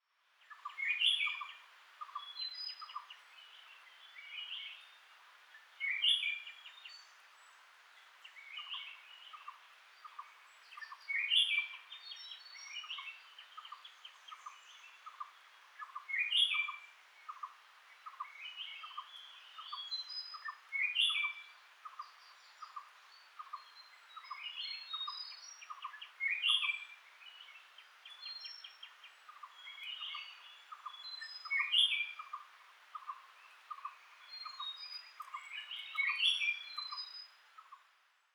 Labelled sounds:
Black-crested Bulbul (Rubigula flaviventris)
- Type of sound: call
- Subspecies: vantynei
- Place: Nam Kat Yorla Pa (waterfall road), Oudomxay, Laos
- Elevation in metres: 800
- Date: 2021-03-09 08:30
- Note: Ssp. assumed based on range description in BOW